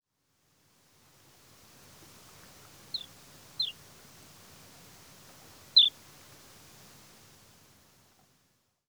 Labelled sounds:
Curlew Sandpiper (Calidris ferruginea)
- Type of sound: flight call, nocturnal flight call
- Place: Jiuduansha Wetland National Nature Reserve, Shanghai, China
- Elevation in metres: 0
- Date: 2023-09-07 21:36